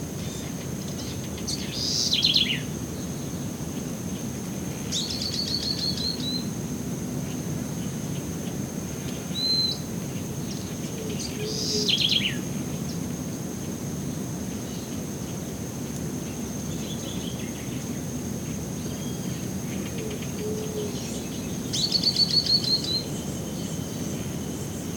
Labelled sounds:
Southern Beardless Tyrannulet (Camptostoma obsoletum)
- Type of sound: song
- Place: Victoria, Entre Ríos, Argentina
- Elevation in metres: 10
- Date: 2017-11-29 10:30